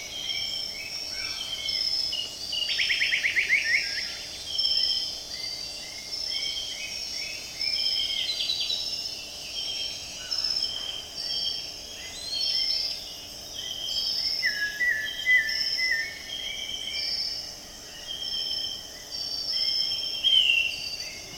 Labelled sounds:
Lawrence's Thrush (Turdus lawrencii)